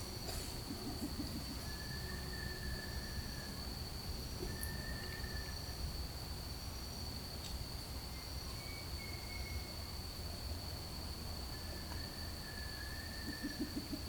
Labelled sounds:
Spectacled Owl (Pulsatrix perspicillata)
- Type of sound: song
- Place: Parque Estadual Altamiro de Moura Pacheco, Goianápolis, Goiás, Brazil
- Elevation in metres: 800
- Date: 2022-11-18 4:41